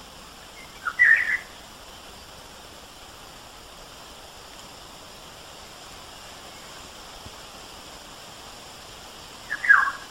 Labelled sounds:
Eurasian Golden Oriole (Oriolus oriolus)
- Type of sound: song